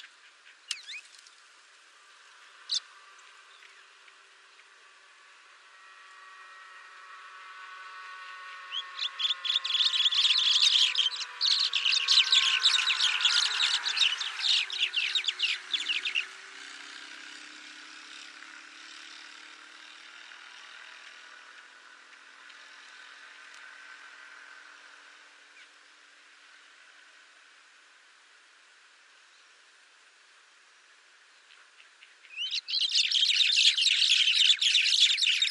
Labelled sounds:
Collared Myna (Acridotheres albocinctus)